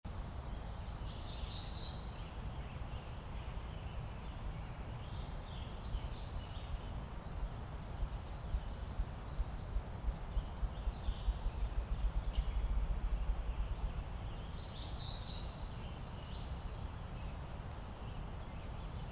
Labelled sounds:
Black-throated Grey Warbler (Setophaga nigrescens)
- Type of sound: song
- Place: Washington, Skamania County, Washington, United States
- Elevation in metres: 570
- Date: 2016-05-13 06:50
- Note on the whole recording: Originally uploaded as a mystery, this is an example of the typical song of a Black-Throated Grey Warbler in the Mt Adams area of Washington state, USA. Original post: This bird was recorded just after dawn in the Gifford-Pinchot National Forest/ Mt Adams Recreational Area as part of a soundscape. I've been able to identify other species in the recording, but am having a bit of difficulty with this one. The birds it mostly closely resembles in song to aren't the area. The locally-known breeding birds it is similar to (i.e. Yellow Warbler) have enough differences in vocalizations that I'm doubting my ID. It's an extremely common bird in this area, but one I don't yet know personally. Recording characteristics: amplified, some filtering out of the low-end to focus on the bird itself. No edits. First vocalization is within one second, followed by five more at 10-15 second intervals. Vegetation: coniferous forest, mostly douglas fir Bird unseen Thanks for your help!